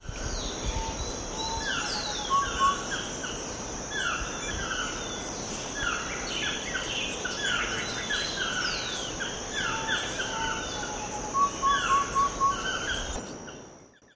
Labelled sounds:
Rufous-and-white Wren (Thryophilus rufalbus)
- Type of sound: song
- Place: Altamira, Barinas, Venezuela
- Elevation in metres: 120